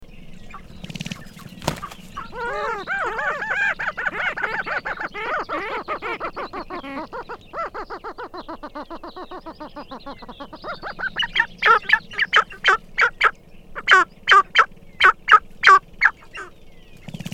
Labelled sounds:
Sharp-tailed Grouse (Tympanuchus phasianellus)
- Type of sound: drumming, song
- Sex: male
- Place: Trapper Mine, Moffat Co., Colorado, United States
- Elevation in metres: 1900
- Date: 2015-04-24 05:52